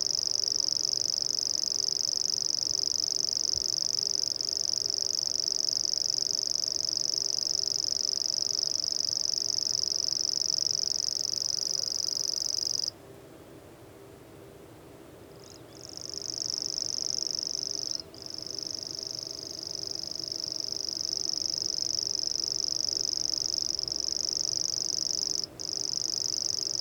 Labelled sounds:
Common Grasshopper Warbler (Locustella naevia)
- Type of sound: song